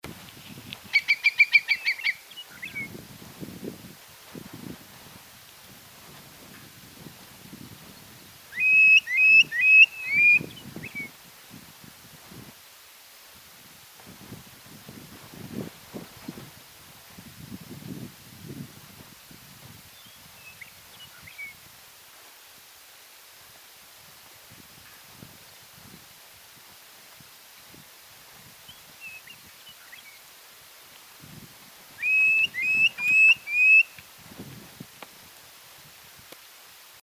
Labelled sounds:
Long-billed Curlew (Numenius americanus)
- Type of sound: call
- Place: Winnemucca, Humboldt County, Nevada, United States
- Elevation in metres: 1500
- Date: 2019-05-24 14:00